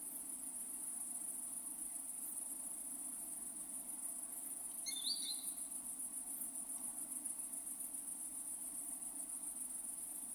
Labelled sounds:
Green Sandpiper (Tringa ochropus)
- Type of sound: nocturnal flight call
- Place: Sääre, Sõrve birdstation, Estonia
- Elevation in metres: 10
- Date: 2023-08-12 22:28